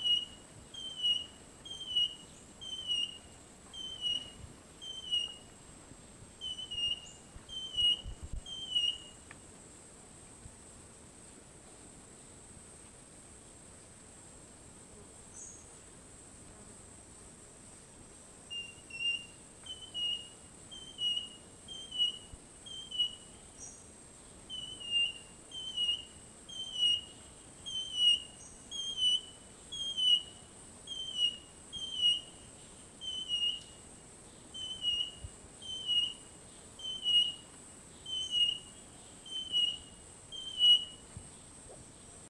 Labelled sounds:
Speckled Mourner (Laniocera rufescens)
- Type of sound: song